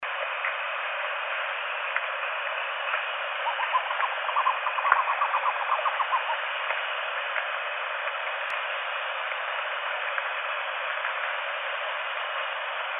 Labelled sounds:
'Santa Marta' Screech-Owl (Megascops sp)
- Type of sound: call
- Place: RNA El Dorado, Sierra de Santa Marta, Magdalena, Colombia
- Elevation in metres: 2000
- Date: 2007-08-25 21:00